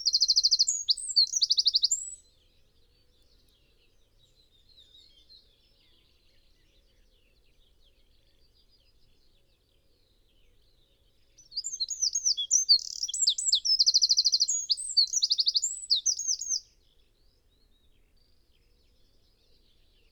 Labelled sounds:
Eurasian Wren (Troglodytes troglodytes)
- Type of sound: song